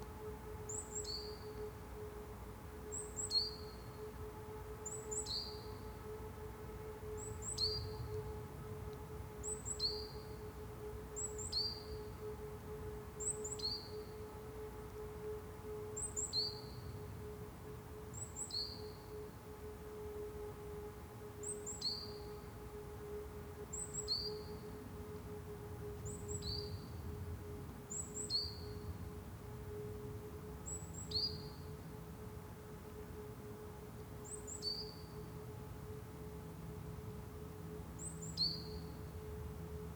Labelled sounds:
Great Tit (Parus major)
- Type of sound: call